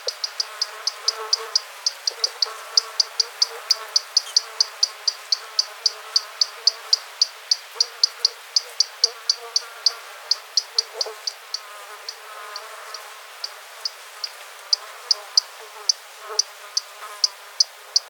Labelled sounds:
Pallas's Grasshopper Warbler (Helopsaltes certhiola)
- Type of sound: alarm call
- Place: Sumiin Khooloï, Khalkhgol, Dornod, Mongolia
- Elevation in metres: 900
- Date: 2019-07-21 10:00